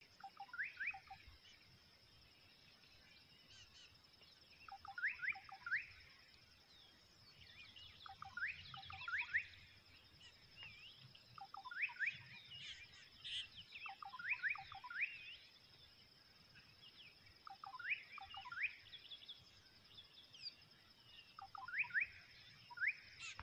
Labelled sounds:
Slate-colored Boubou (Laniarius funebris)
- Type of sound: duet, song
- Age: adult
- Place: Mandegee farm, oloitoktok, Kenya
- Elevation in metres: 1500
- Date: 2020-11-17 17:47